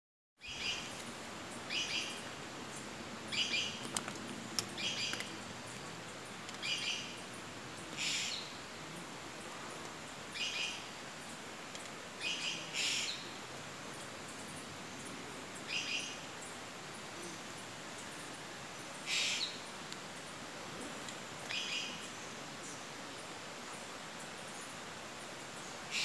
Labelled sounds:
Azure-hooded Jay (Cyanolyca cucullata)
- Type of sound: call
- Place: Provincia de Cartago, Costa Rica
- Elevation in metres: 1200
- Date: 2018-04-20 08:30
- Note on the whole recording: Small flock calling from up high (at least 3), flying to a close tree and come back. Playback used twice when they stopped calling and were not visible, then they responded and left 5 minutes later. Recording is not modified